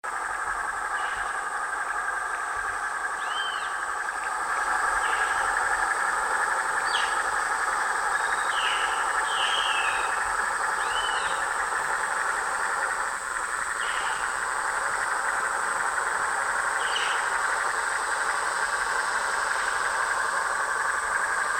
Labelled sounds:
Greater Ani (Crotophaga major)
- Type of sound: call
- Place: Yarina Lodge, Rio Napo, Orellana, Ecuador
- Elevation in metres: 320
- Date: 2017-01-17 14:00
- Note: Group of birds in dense low vegetation beside Manduro River. Recording unmodified